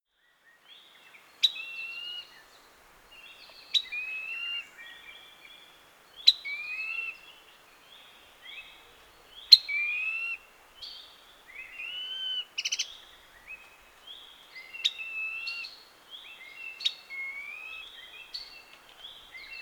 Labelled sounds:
Streaked Wren-Babbler (Gypsophila brevicaudata)
- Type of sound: alarm call
- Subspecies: leucosticta
- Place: Telecom loop. Fraser's Hill (Bukit Fraser), Pahang, Malaysia
- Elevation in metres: 1300
- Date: 2017-01-20 09:17
- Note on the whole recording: Second of four clips of an alarmed pair, likely defending their nest from my ignorant presence. Same individual as XC352064 & XC352067